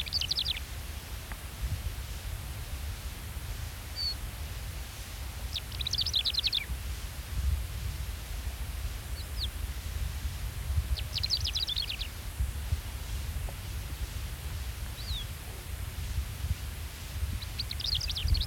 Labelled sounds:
Greater Short-toed Lark (Calandrella brachydactyla)
- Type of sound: song